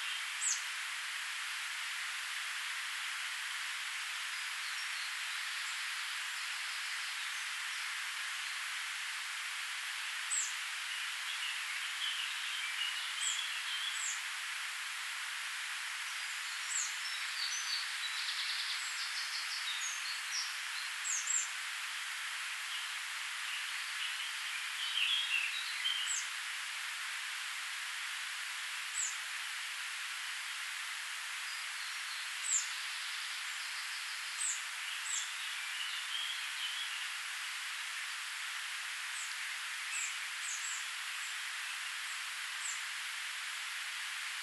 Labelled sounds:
Marsh Tit (Poecile palustris)
- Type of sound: call